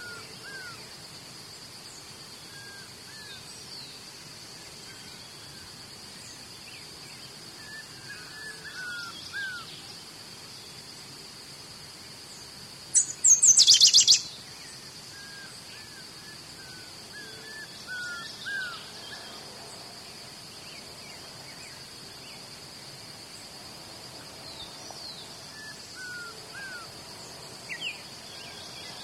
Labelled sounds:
Pale-headed Brushfinch (Atlapetes pallidiceps)
- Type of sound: song